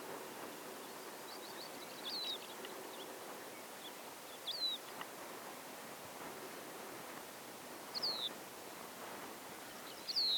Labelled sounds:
Red-capped Lark (Calandrella cinerea)
- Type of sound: song